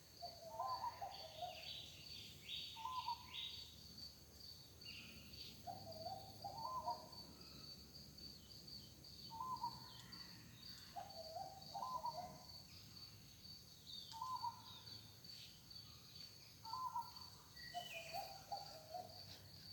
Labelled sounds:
Bar-shouldered Dove (Geopelia humeralis)
- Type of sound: call
- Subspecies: humeralis
- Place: Black Mountain Road, Kuranda, Australia
- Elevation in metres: 340
- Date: 2019-12-28 17:14